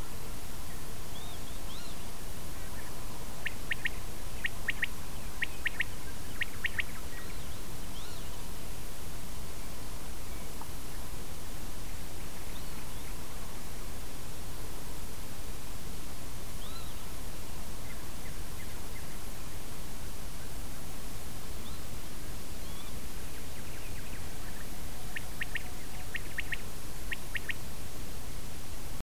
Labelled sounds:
Common Quail (Coturnix coturnix)
- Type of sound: Song